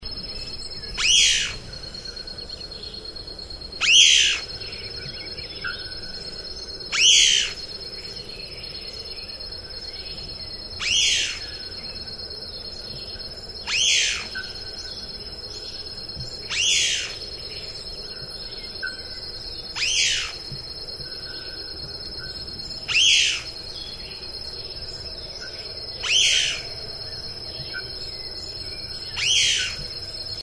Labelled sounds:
Large-tailed Antshrike (Mackenziaena leachii)
- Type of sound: call
- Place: Mt. Anhangava, SE of Quatro Barras, Parana, Brazil
- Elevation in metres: 1015
- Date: 1998-12-14 07:23